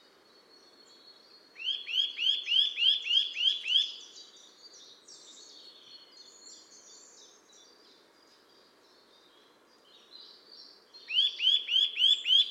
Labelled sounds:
Eurasian Nuthatch (Sitta europaea)
- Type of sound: song